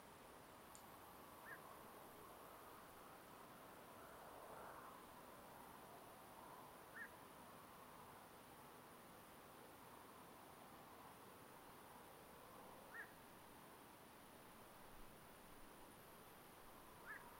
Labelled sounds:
Black-crowned Night Heron (Nycticorax nycticorax)
- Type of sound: nocturnal flight call
- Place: Espirat, Puy-de-Dôme, Auvergne-Rhône-Alpes, France
- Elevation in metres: 340
- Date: 2019-08-29 21:30